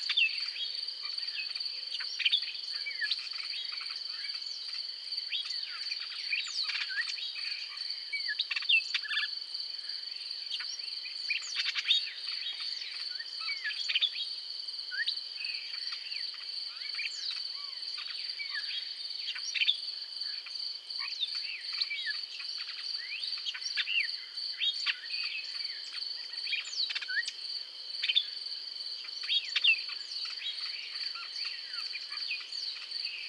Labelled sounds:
Hooded Oriole (Icterus cucullatus)